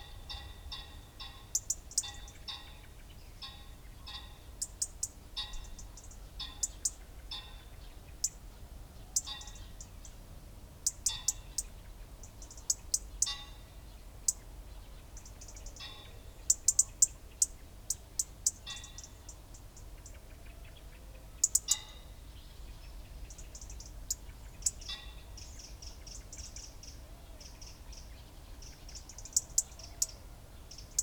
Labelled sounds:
European Robin (Erithacus rubecula)
- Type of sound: call